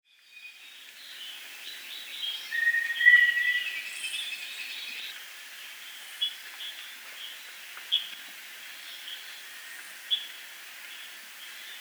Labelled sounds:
Rufous-breasted Antthrush (Formicarius rufipectus)
- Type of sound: song
- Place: Reserva Las Tangaras, Mindo, Pichincha, Ecuador
- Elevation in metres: 1400
- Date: 2013-12-14 06:20